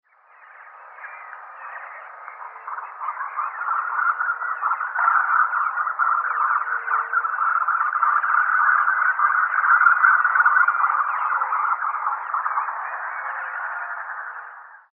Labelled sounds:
Greater Ani (Crotophaga major)
- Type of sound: song
- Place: Hostettler, Itapua, Paraguay
- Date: 2001-11-28